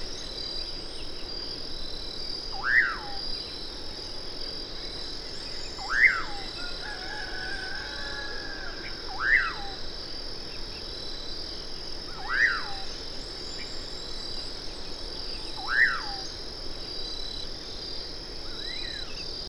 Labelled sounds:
Pauraque (Nyctidromus albicollis)
- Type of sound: song